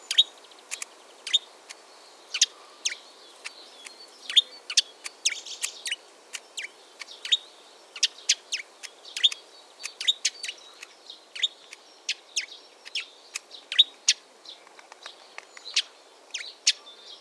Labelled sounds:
Eurasian Tree Sparrow (Passer montanus)
- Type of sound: alarm call, call, flight call, song
- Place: Sobibór, włodawski, lubelskie, Poland
- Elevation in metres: 170
- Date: 2019-03-17 09:00